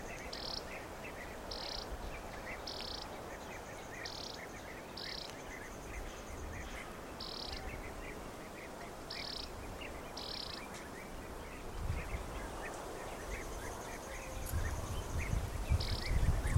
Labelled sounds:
Jameson's Firefinch (Lagonosticta rhodopareia)
- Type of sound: alarm call, call
- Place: Xanadu Farm, Lusaka, Zambia
- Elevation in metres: 1300
- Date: 2014-11-11 17:30